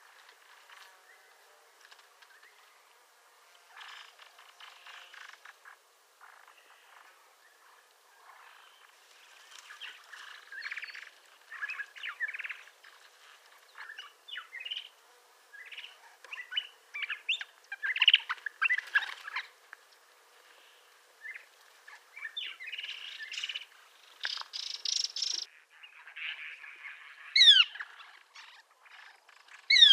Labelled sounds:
Curve-billed Thrasher (Toxostoma curvirostre)